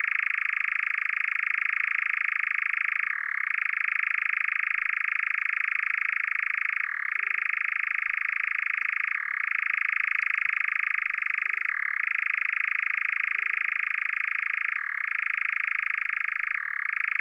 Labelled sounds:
European Nightjar (Caprimulgus europaeus)
- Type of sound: song